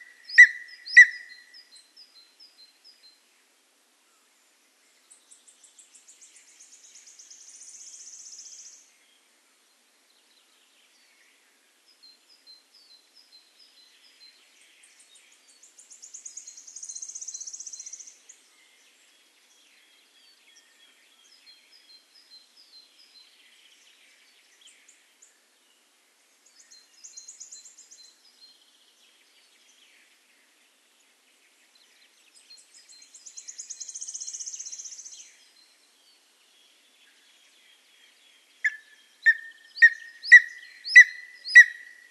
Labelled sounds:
Greater Spotted Eagle (Clanga clanga)
- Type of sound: call